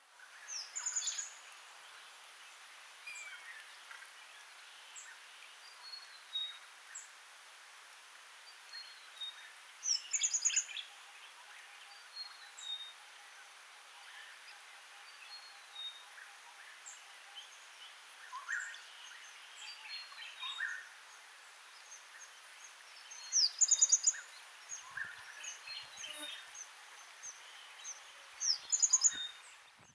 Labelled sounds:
Swamp Flycatcher (Muscicapa aquatica)
- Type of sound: song
- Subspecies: aquatica
- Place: Wassadou, Tambacounda, Senegal
- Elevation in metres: 10
- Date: 2018-06-17 08:30